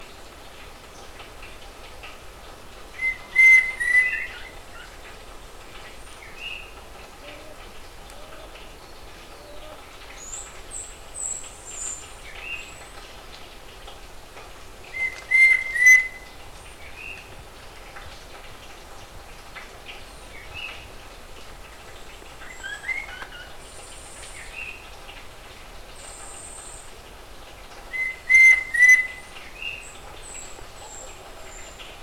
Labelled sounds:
Yellow-breasted Antpitta (Grallaria flavotincta)
- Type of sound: song
- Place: Paz de las Aves, Pichincha, Ecuador
- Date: 2006-02-24 08:00
- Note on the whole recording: ID certainty 100%. (Archiv. tape 194 side B track 29 seq. A)